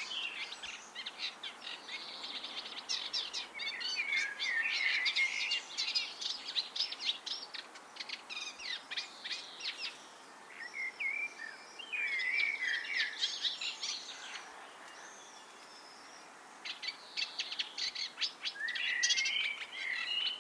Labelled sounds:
Eurasian Reed Warbler (Acrocephalus scirpaceus)
- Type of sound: song